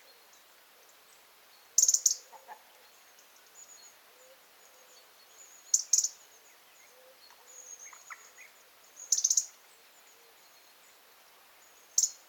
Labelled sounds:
European Robin (Erithacus rubecula)
- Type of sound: call